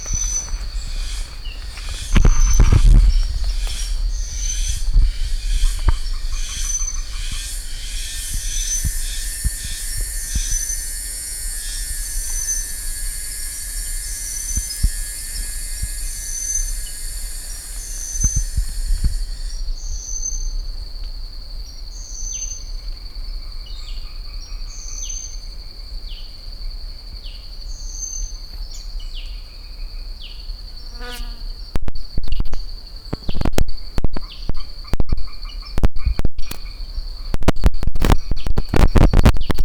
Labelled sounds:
Taliabu Bush Warbler (Locustella portenta)
- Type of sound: song
- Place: South Taliabu, Kepulauan Sula Regency, North Maluku, Indonesia
- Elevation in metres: 1300
- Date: 2018-02-01 10:00